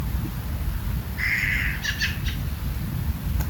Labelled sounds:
Fieldfare (Turdus pilaris)
- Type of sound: call
- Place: Hagenbroek, Lier, Flanders, Belgium
- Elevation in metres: 10
- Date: 2021-01-02